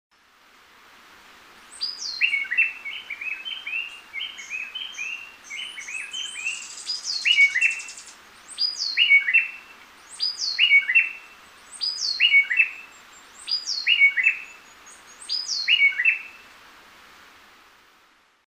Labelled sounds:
Grey-breasted Wood Wren (Henicorhina leucophrys)
- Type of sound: song, songs
- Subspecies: hilaris
- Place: Esmeraldas: El Cristal Alto, Río Pachamama valley, Ecuador
- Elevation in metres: 1250